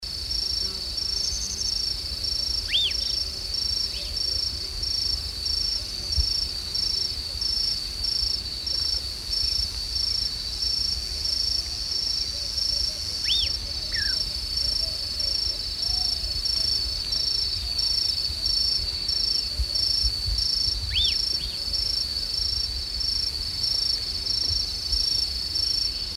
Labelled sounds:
Lesser Elaenia (Elaenia chiriquensis)
- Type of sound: call
- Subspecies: albivertex
- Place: Zamora-Chinchipe: SE Zumba: turnoff to Chito on La Chonta - El Chorro road, Ecuador
- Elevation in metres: 1150
- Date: 2003-02-08 18:40
- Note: Id. uncertain (not collected). In mixture of humid and dry forest patches, and pasture